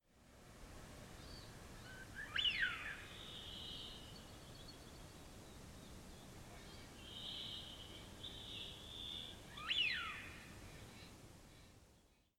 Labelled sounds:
Eurasian Wigeon (Mareca penelope)
- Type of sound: call
- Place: Malå Municipality, Västerbottens län, Sweden
- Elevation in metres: 380
- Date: 2020-05-26 06:00